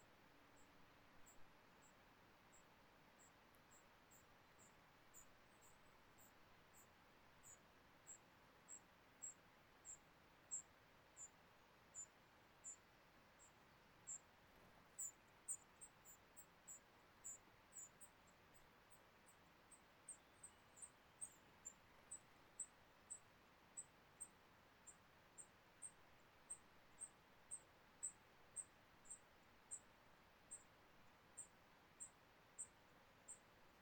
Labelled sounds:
Spotted Flycatcher (Muscicapa striata)